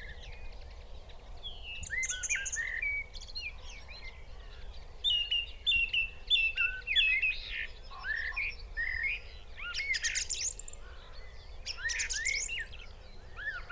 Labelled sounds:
Song Thrush (Turdus philomelos)
- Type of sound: song